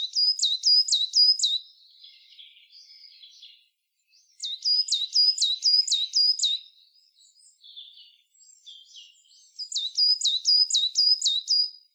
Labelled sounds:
Coal Tit (Periparus ater)
- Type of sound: song